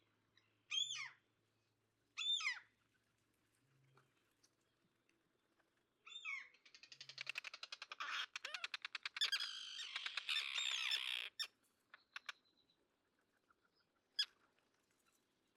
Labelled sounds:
Common Tern (Sterna hirundo)
- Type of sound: alarm call